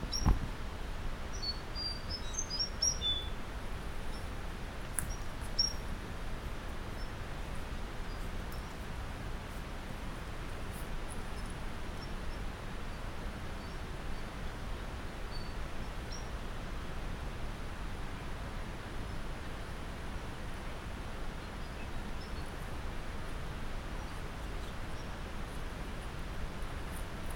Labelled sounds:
Sharpe's Starling (Poeoptera sharpii)
- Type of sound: call, song
- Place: Rwenzori Mountains, Western Region, Uganda
- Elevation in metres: 2600
- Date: 2023-06-27 08:00